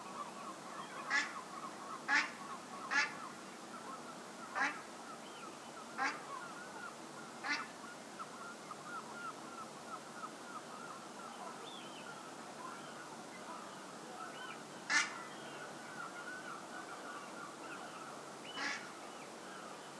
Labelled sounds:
Barnacle Goose (Branta leucopsis)
- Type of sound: flight call, nocturnal flight call
- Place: Knott End-on-Sea, Fylde, Lancashire, England, United Kingdom
- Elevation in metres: 0
- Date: 2018-09-05 05:49